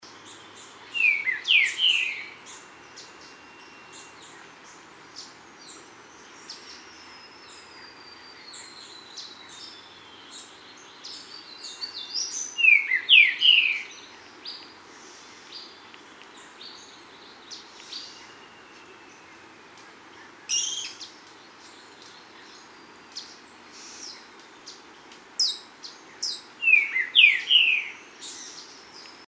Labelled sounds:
Green-winged Saltator (Saltator similis)
- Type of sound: song
- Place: Itatiaia National Park. Agulhas Negras road, Brazil
- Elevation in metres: 1800
- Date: 2001-03-17 07:13